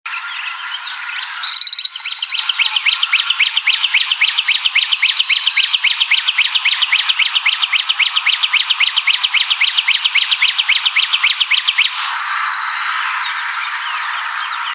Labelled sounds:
Bangwa Forest Warbler (Bradypterus bangwaensis)
- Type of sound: song
- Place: Obudu Cattle Ranch, Cross River., Nigeria
- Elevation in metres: 1600
- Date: 2015-04-11 07:30